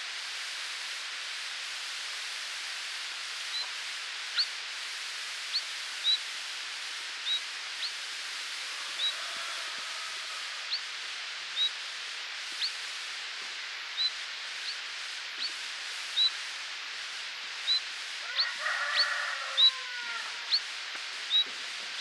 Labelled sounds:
Crimson-fronted Cardinal (Paroaria baeri)
- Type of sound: dawn song